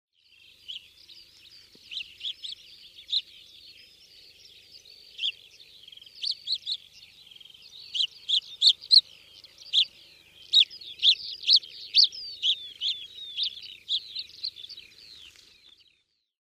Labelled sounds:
White-winged Lark (Alauda leucoptera)
- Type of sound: call
- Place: Maishukur, Kazakhstan
- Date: 2023-05-28 08:00